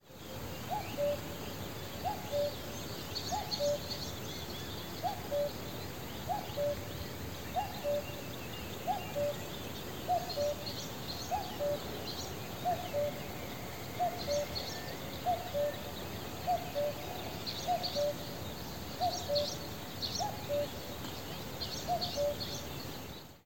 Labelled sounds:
Common Cuckoo (Cuculus canorus)
- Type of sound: song
- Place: Cuenca Alta del Manzanares (near Soto del Real), Madrid, Comunidad de Madrid, Spain
- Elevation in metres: 900
- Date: 2020-05-18 9:34
- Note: ¿Milano negro? Grabado en bosque claro de Quejigos, Robles y sotobosque de buena densidad. Escaramujos, Majuelos. Grabación amplificada